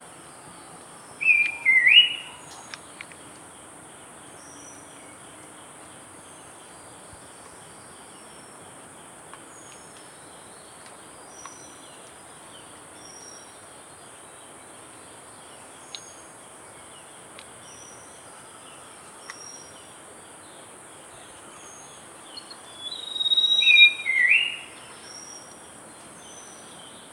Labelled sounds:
Horsfield's Babbler (Malacocincla sepiaria)
- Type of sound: song
- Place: Indonesia Gede Pangrango National Park, West Java Province, Java, Indonesia
- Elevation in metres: 1900
- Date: 2009-08-22 05:22